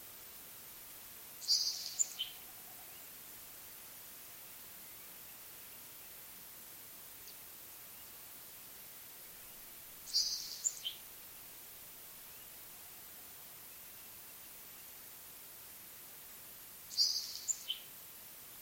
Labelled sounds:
Nelson's Sparrow (Ammospiza nelsoni)
- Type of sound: song
- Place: Invermay No. 305 (near Invermay), Division No. 9, Saskatchewan, Canada
- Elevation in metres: 550
- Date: 2014-06-11 00:00
- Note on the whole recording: Uploaded by: Patrick Turgeon Modifications: HPF500